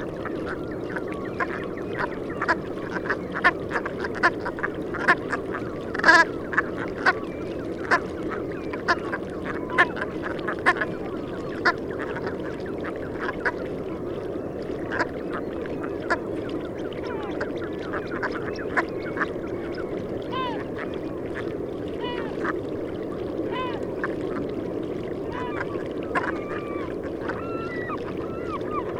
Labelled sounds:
Brant Goose (Branta bernicla)
- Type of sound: call